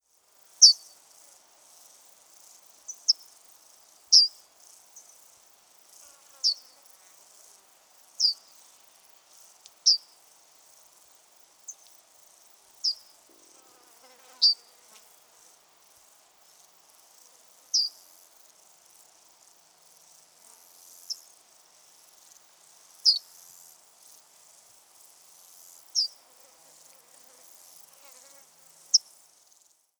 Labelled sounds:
Yellowhammer (Emberiza citrinella)
- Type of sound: alarm call
- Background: Yellowhammer (Emberiza citrinella)
- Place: Mélagues, Aveyron, Occitanie, France
- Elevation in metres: 950
- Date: 2020-07-19 11:45